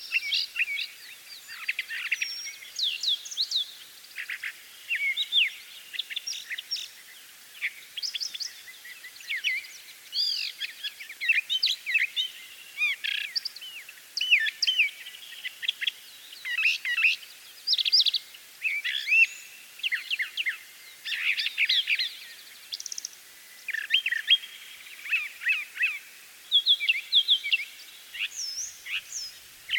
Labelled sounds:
Brown Thrasher (Toxostoma rufum)
- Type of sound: song